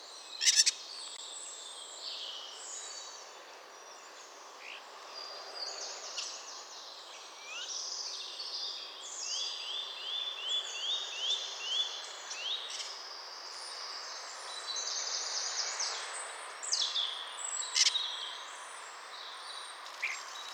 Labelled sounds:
Common Starling (Sturnus vulgaris)
- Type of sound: flight call
- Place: Ville-d'Avray, Hauts-de-Seine, Île-de-France, France
- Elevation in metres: 130
- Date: 2020-03-20 06:30